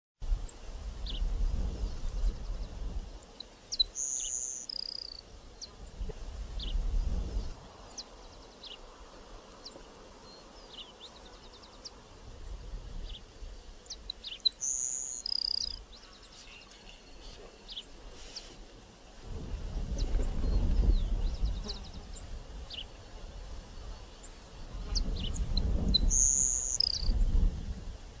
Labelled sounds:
Grassland Sparrow (Ammodramus humeralis)
- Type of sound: song
- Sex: female, male
- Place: Ballesteros Sur, Union, Córdoba, Argentina
- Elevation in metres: 170
- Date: 1983-11-06 10:30
- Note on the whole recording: Songs of two displaying males in tall grassland. Some calls may belong to females. A very abundant finch in this area